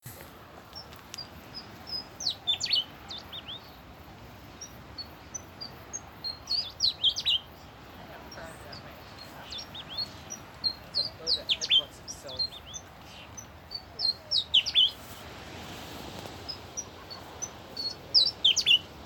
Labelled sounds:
Rufous Bristlebird (Dasyornis broadbenti)
- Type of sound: duet, song
- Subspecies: caryochrous
- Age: adult
- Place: Port Campbell National Park, Corangamite Shire, Victoria, Australia
- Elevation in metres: 50
- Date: 2022-12-30 10:49
- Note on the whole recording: singing from dense heath foliage